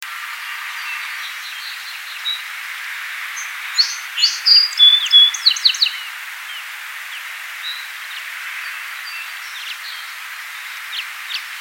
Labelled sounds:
Song Sparrow (Melospiza melodia)
- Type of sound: song
- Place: Willamette Bluff, North Portland, Multnomah County, Oregon, United States
- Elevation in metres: 50
- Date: 2020-06-19 09:28